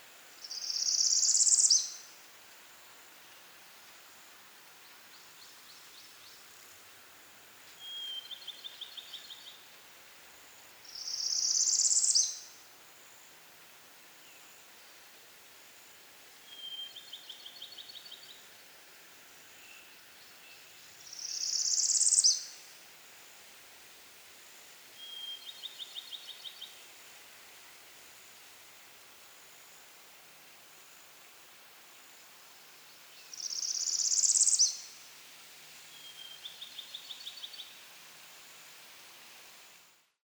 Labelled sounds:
Northern Parula (Setophaga americana)
- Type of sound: song